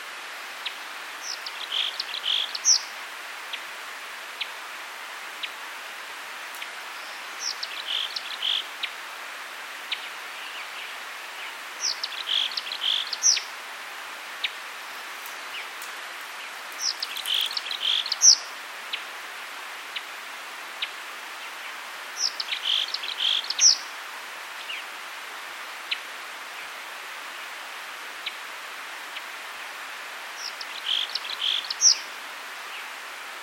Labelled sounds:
Mexican Chickadee (Poecile sclateri)
- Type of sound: call
- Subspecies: eidos
- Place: FR 42B, East Turkey Creek Rd, Chiricahuas, Cochise County, Arizona, United States
- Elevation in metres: 1900
- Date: 2013-05-04 06:30